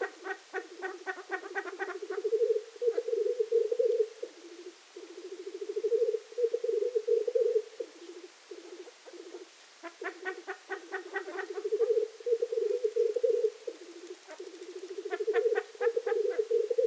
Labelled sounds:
Black Grouse (Lyrurus tetrix)